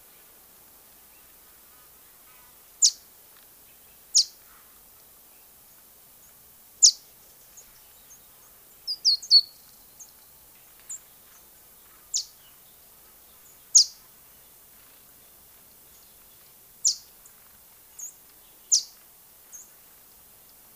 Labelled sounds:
Verdin (Auriparus flaviceps)
- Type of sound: call